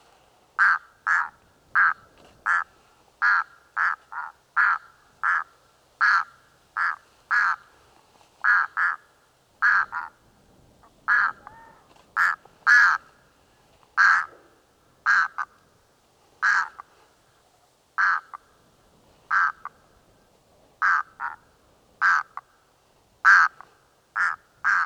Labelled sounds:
Red-throated Loon (Gavia stellata)